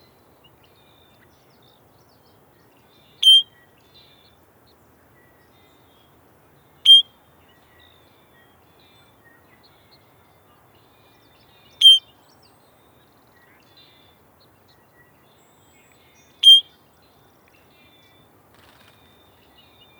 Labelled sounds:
Red-winged Blackbird (Agelaius phoeniceus)